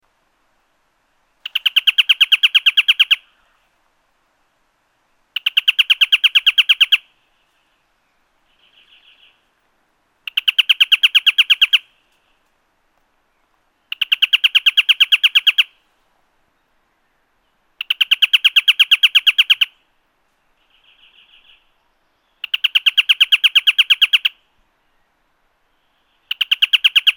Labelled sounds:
Ochre-flanked Tapaculo (Eugralla paradoxa)
- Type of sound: song
- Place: Parque Nacional Nahuelbuta entrance road, VIII Region, Chile
- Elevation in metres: 800
- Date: 2011-11-11 08:00